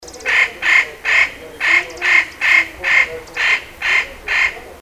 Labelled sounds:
Spotted Nutcracker (Nucifraga caryocatactes)
- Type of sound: call
- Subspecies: macella
- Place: Forest below Takstang Monastery, Paro, Bhutan
- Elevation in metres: 2600
- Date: 2012-11-05 11:30